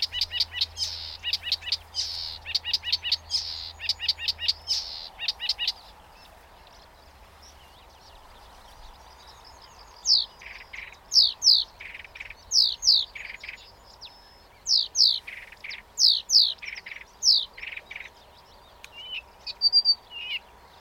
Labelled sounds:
Blyth's Reed Warbler (Acrocephalus dumetorum)
- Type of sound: song